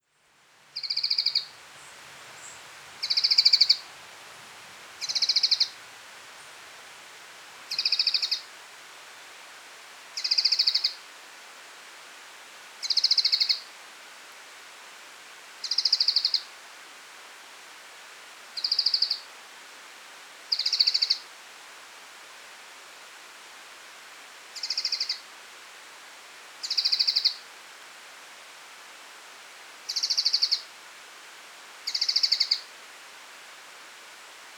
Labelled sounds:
Silvery-fronted Tapaculo (Scytalopus argentifrons)
- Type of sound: call
- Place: Tapantí National Park, Costa Rica
- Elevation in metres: 1500
- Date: 2017-11-10 10:30